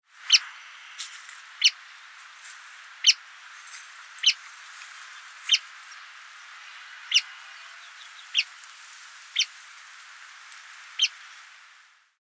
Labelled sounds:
Many-colored Rush Tyrant (Tachuris rubrigastra)
- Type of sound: call
- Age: juvenile
- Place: Pantanos de Villa, Lima, Peru
- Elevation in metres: 0
- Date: 2016-11-30
- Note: juvenile based on plumage